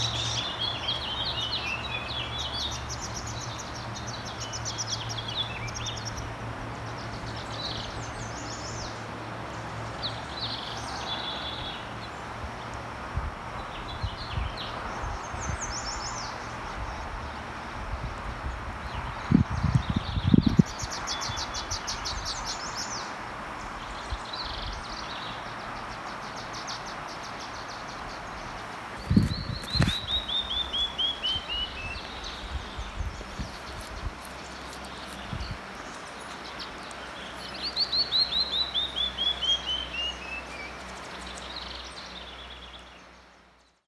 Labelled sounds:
Canyon Wren (Catherpes mexicanus)
- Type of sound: song